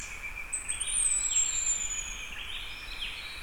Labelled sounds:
Green-and-black Fruiteater (Pipreola riefferii)
- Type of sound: song
- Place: Pico Humboldt trail, Merida, Venezuela
- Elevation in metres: 2000
- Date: 1997-04-19 07:30
- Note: ID certainty 100%. (Archiv. tape 59 side A track 18 seq. D)